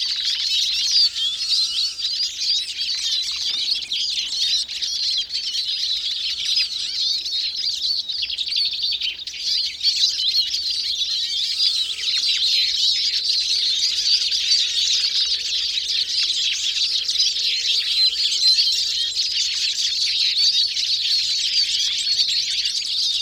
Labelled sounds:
Eurasian Siskin (Spinus spinus)